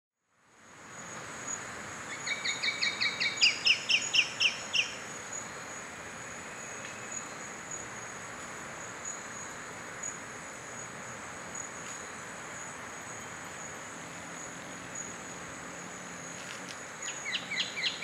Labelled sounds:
Brown-backed Honeyeater (Ramsayornis modestus)
- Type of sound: song
- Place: Russell River NP, Queensland, Australia
- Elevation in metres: 10
- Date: 2020-01-21 07:30